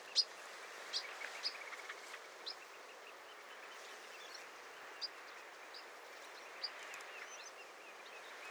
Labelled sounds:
European Pied Flycatcher (Ficedula hypoleuca)
- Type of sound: call
- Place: Ouessant, Finistère, Bretagne, France
- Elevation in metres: 20
- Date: 2020-08-16 09:00